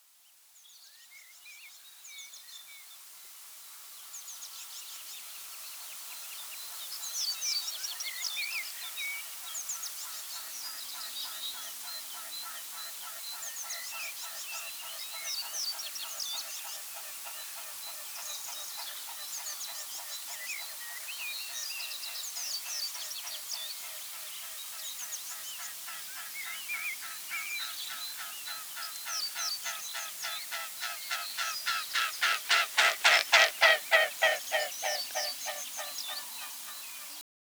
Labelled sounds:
Mute Swan (Cygnus olor)
- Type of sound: Flugschall
- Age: adult
- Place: Zellsee S, Weilheim-Schongau (near Wessobrunn), Oberbayern, Bayern, Germany
- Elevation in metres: 600
- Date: 2021-04-25 6:52
- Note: cut of a longtime recording